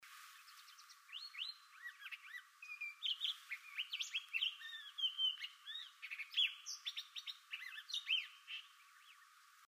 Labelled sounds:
Curve-billed Thrasher (Toxostoma curvirostre)
- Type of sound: song
- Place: Parque Estatal Cerro Punhuato, Mexico
- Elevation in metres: 2200
- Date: 2018-03-09 11:00